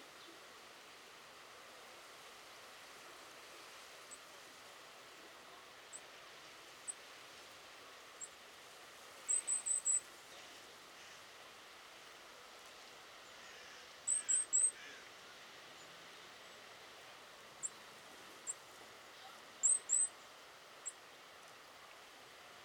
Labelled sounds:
Goldcrest (Regulus regulus)
- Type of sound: call